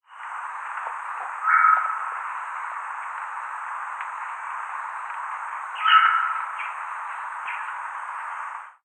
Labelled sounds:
Black-capped Tinamou (Crypturellus atrocapillus)
- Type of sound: song
- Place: Manu Amazonia Lodge, Cuzco, Peru
- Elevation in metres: 200
- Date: 1995-06-29 16:00
- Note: ID certainty 100%. (Archiv. tape 29 side B track 16 seq. A)